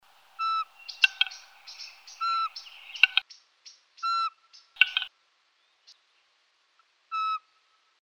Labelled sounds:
Western Capercaillie (Tetrao urogallus)
- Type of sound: evening lek
- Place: Kvilda (PT), Czech Republic
- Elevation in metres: 1120
- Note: only few notes after perching on a lek tree